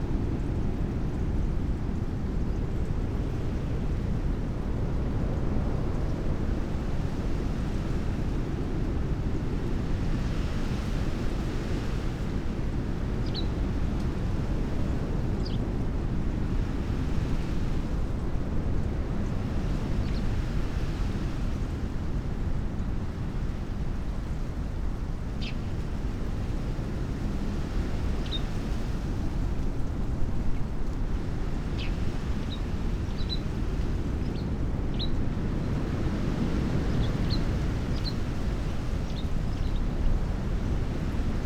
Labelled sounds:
Eurasian Tree Sparrow (Passer montanus)